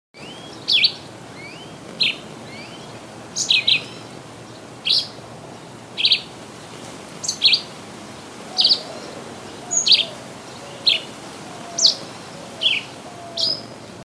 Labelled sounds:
Yellow-green Vireo (Vireo flavoviridis)
- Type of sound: song
- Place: Corpus Christi, Nueces County, Texas, United States
- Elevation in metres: 10
- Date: 2014-06-07 10:20